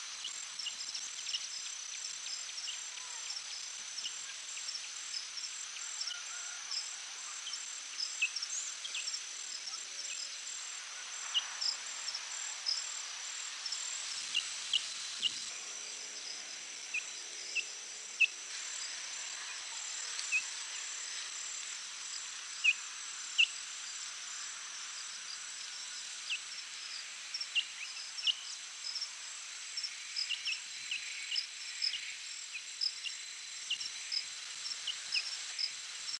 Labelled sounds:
White-tailed Kite (Elanus leucurus)
- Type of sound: call